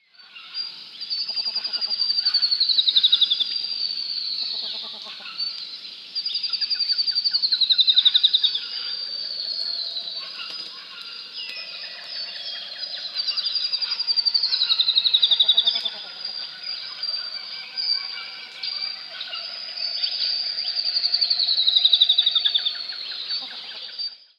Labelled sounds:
Rufous Treecreeper (Climacteris rufus)
- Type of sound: song
- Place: Old Mill Dam, Dryandra Woodland, Western Australia, Australia
- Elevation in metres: 320
- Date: 2017-07-25 06:30
- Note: Trills at dawn